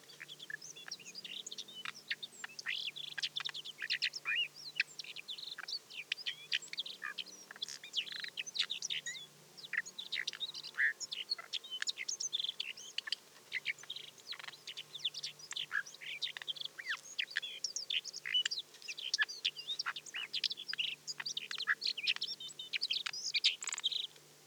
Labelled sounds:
Alpine Accentor (Prunella collaris)
- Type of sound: song, subsong
- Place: Arrondissement de Carpentras (near Bédoin), Vaucluse, Provence-Alpes-Côte d'Azur, France
- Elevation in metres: 1800
- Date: 2021-11-20 09:00